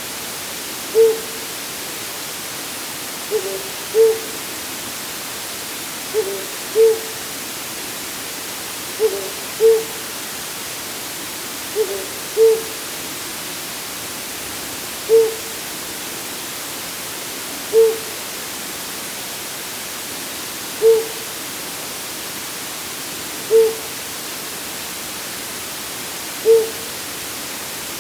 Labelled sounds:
Flammulated Owl (Psiloscops flammeolus)
- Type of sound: song